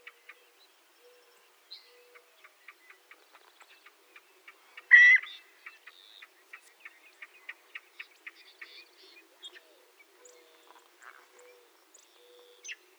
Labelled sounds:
Scaled Quail (Callipepla squamata)